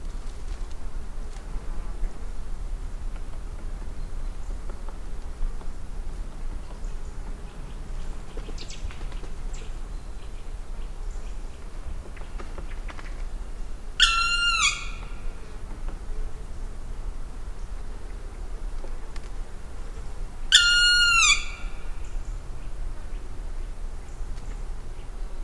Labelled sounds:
Black Woodpecker (Dryocopus martius)